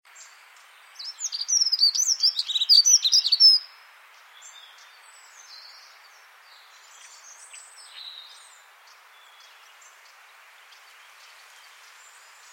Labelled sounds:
Dunnock (Prunella modularis)
- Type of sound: song
- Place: Mundford, Norfolk, United Kingdom
- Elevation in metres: 200
- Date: 2010-04-05 07:45